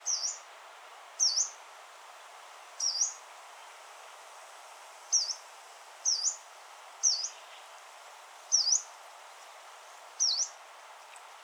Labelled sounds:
Yellow-browed Warbler (Phylloscopus inornatus)
- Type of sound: call
- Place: Holmögadd, Västerbottens län, Sweden
- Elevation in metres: 0
- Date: 2018-09-09 09:00